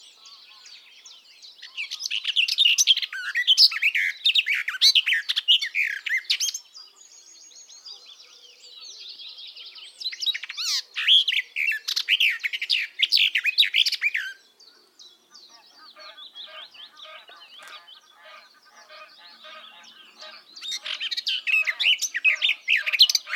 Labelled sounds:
Garden Warbler (Sylvia borin)
- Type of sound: imitation, song
- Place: Kalmthout, Antwerpen, Vlaanderen, Belgium
- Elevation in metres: 20
- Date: 2020-05-07 00:00